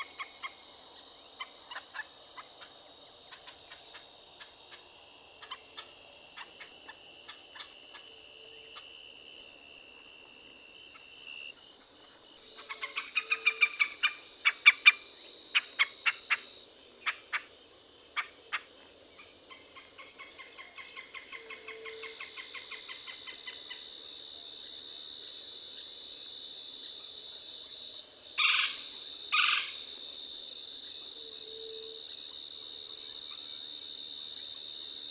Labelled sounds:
Golden-fronted Woodpecker (Melanerpes aurifrons)
- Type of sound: call